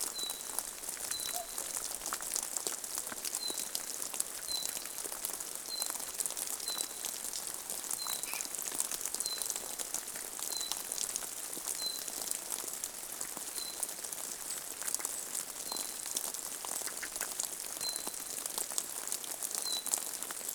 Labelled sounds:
Common Chaffinch (Fringilla coelebs)
- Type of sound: call